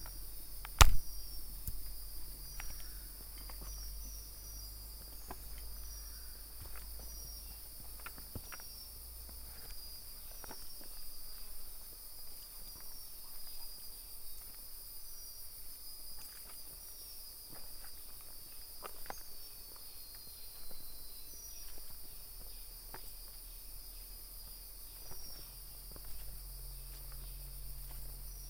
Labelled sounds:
Bornean Forktail (Enicurus borneensis)
- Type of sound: call